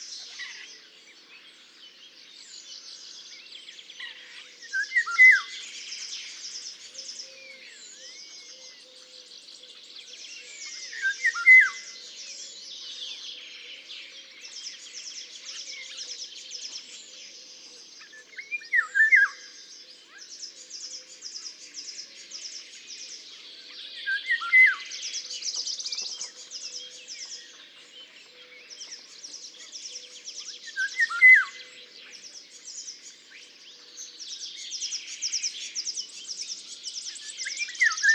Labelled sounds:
Eurasian Golden Oriole (Oriolus oriolus)
- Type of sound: song